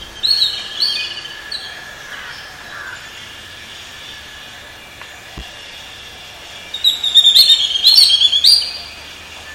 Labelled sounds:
Yellow-billed Babbler (Argya affinis)
- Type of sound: call
- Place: Yala National Park, Buttuwa, Southern Province., Sri Lanka
- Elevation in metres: 10
- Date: 2014-12-14 09:00